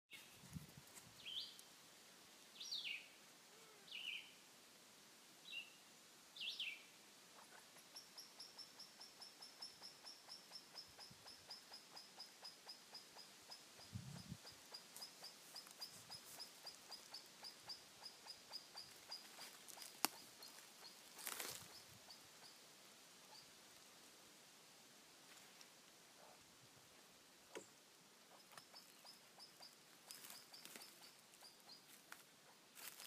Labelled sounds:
Ruffed Grouse (Bonasa umbellus)
- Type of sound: call
- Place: Arrow Lake, Unorganized, Kenora District, Ontario, Canada
- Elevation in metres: 340
- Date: 2015-08-18 10:00
- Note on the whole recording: This was two or three birds calling seemingly in response to our presence. There were walking in the dense understory of mixed coniferous/deciduous forest about 20ft away